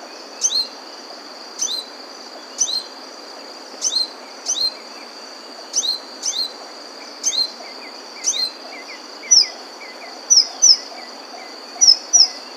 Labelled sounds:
Javan Sunbird (Aethopyga mystacalis)
- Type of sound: call